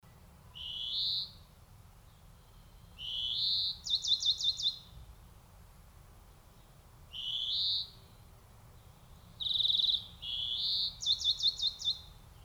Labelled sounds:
European Greenfinch (Chloris chloris)
- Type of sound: song
- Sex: male
- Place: Córdoba, Córdoba, Andalucía, Spain
- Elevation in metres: 110
- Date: 2018-04-28
- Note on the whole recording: Grabado en la azotea de mi bloque de pisos. Vivo cerca de una zona ajardinada y a menudo diversas aves utilizan la azotea como cantadero. El patio hace caja de resonancia ayudándome a realizar buenas grabaciones